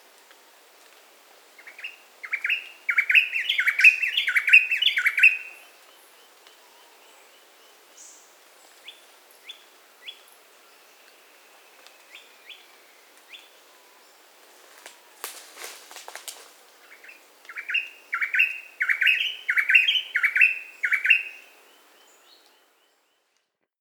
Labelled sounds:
Grey Wren (Cantorchilus griseus)
- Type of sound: song